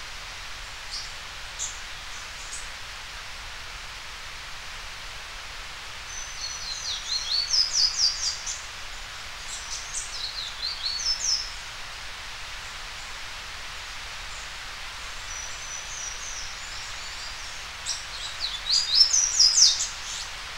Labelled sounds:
Golden-crowned Warbler (Basileuterus culicivorus)